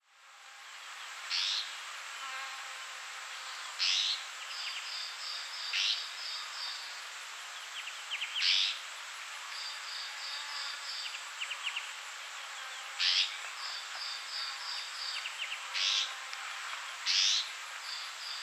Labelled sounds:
Grey Bush Chat (Saxicola ferreus)
- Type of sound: call
- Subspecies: ferreus
- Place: Doi Lang West Slope, Doi Pha Hom Pok National Park, Fang, Chiang Mai, Thailand
- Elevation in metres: 1700
- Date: 2019-02-24 10:23
- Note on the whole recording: Same individual as XC464212